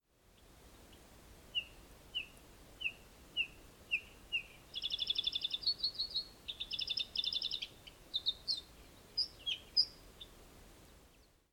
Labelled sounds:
Ortolan Bunting (Emberiza hortulana)
- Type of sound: song, subsong
- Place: Hössjö, Umeå, Västerbottens län, Sweden
- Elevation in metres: 80
- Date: 2020-05-22 06:00
- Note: Unsure about classification of sound type here, maybe excitement call would be more apropriate?